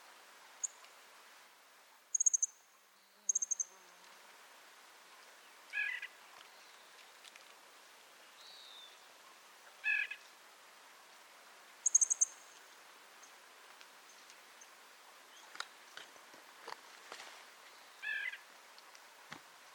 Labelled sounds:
White-breasted Nuthatch (Sitta carolinensis)
- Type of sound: call